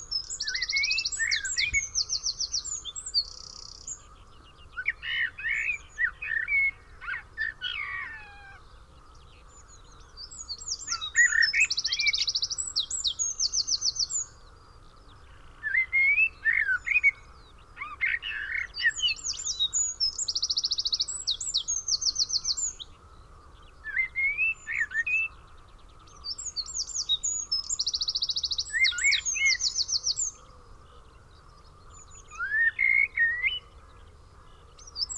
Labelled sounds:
Common Blackbird (Turdus merula)
- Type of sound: song